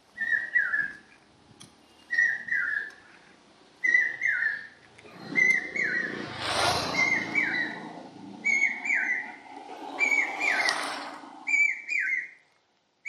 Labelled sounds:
Common Hawk-Cuckoo (Hierococcyx varius)